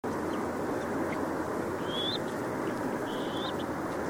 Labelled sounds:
Black-necked Grebe (Podiceps nigricollis)
- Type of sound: call
- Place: Huizen, Netherlands
- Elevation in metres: 0
- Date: 2008-11-25 16:00
- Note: Call of bird in small flock